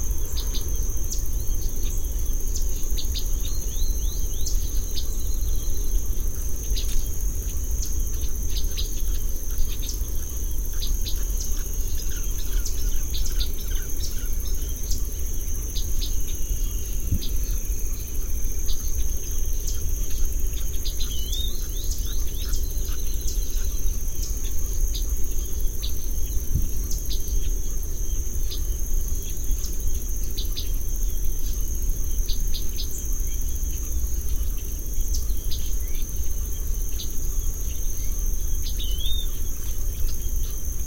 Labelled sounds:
Eastern Wood Pewee (Contopus virens)